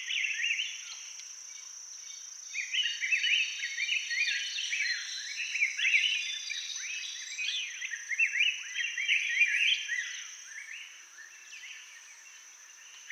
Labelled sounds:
Yellow Grosbeak (Pheucticus chrysopeplus)
- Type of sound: song